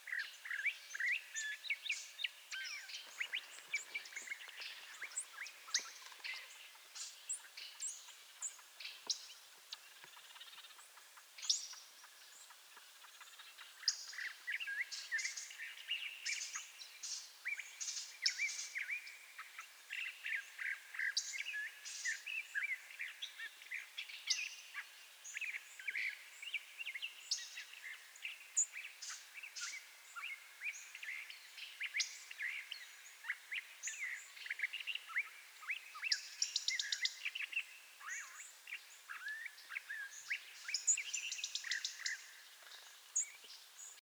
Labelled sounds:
Curve-billed Thrasher (Toxostoma curvirostre)
- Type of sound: song